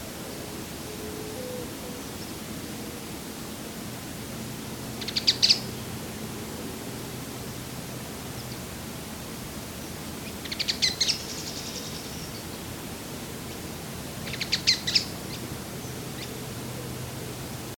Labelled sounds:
Necklaced Spinetail (Synallaxis stictothorax)